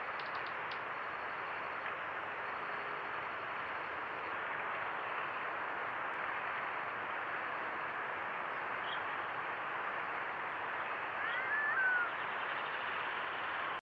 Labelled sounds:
Grey-headed Kite (Leptodon cayanensis)
- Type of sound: call